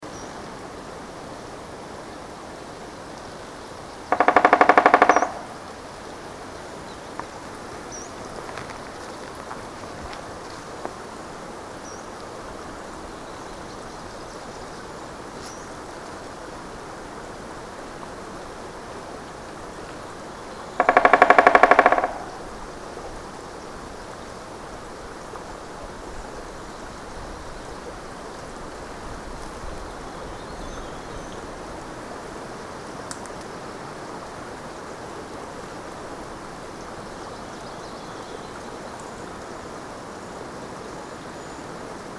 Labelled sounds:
Eurasian Three-toed Woodpecker (Picoides tridactylus)
- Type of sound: drumming
- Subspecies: funebris
- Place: Baxi, Sichuan, China
- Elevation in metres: 3600
- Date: 2014-07-19 06:16
- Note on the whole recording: Male about 10-15 meters up in a dead coniferous tree full of pecking holes. Seen very nicely in scope (three toes, indeed!). Mountain streams on background. Recorded with internal microphone of Edirol R09-HR